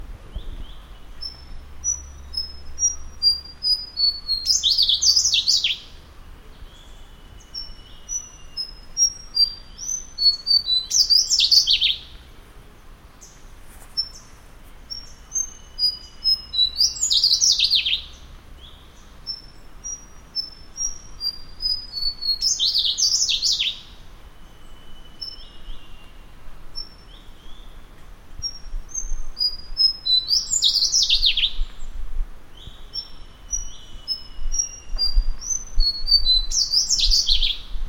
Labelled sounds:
Slaty-bellied Tesia (Tesia olivea)
- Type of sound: song
- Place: Doi Inthanon, Km 37 jeep track, Thailand
- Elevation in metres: 1900
- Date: 2013-10-23 08:00